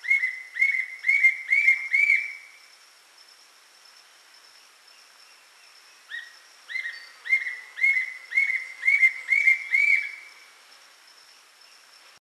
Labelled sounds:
Bright-rumped Attila (Attila spadiceus)
- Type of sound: song